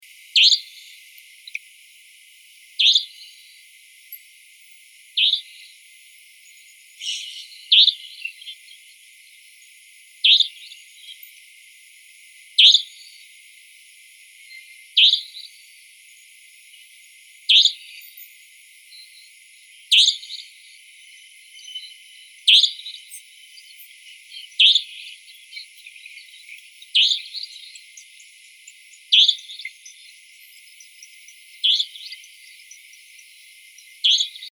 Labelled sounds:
Savanna Nightjar (Caprimulgus affinis)
- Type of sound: song
- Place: Shenzhen, Guangdong, China
- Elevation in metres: 130
- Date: 2023-06-08 20:37